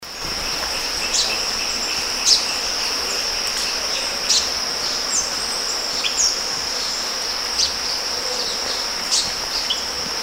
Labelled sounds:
Cameroon Sunbird (Cyanomitra oritis)
- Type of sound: call
- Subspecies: bansoensis
- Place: Mount Oku, Bamenda Highlands, Cameroon
- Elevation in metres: 2300
- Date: 2012-04-05